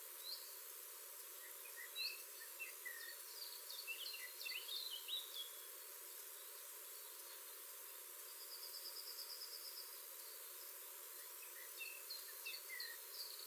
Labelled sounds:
Eurasian Blackcap (Sylvia atricapilla)
- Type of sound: song